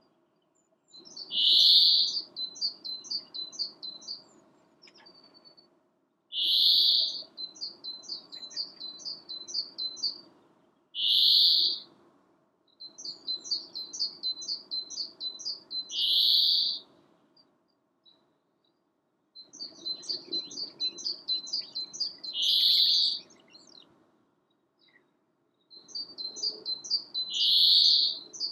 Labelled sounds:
European Greenfinch (Chloris chloris)
- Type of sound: song